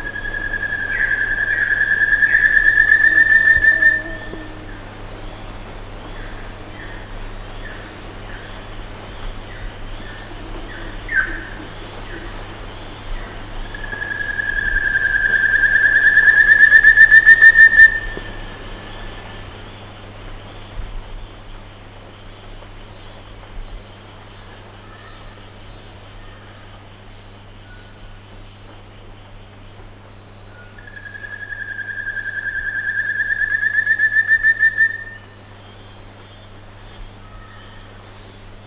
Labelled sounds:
Black-headed Antthrush (Formicarius nigricapillus)
- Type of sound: song